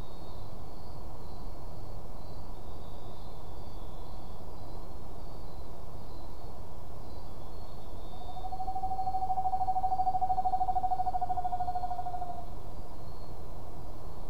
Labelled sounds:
Foothill Screech Owl (Megascops roraimae)